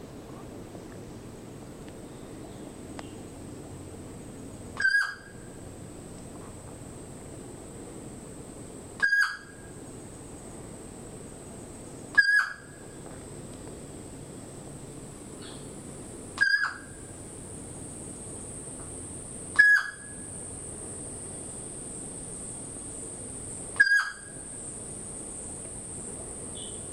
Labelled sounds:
Hornbill Friarbird (Philemon yorki)
- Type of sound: call